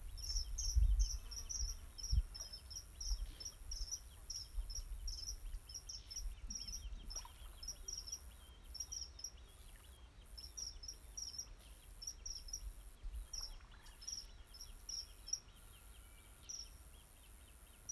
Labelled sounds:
Common Kingfisher (Alcedo atthis)
- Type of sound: begging call
- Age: juvenile
- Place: Lakenheath RSPB, Suffolk, United Kingdom
- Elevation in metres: 40
- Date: 2018-07-18 12:30
- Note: Calls from a concealed group of fledged young, in a sallow overhanging the water. Adult has just visited them with food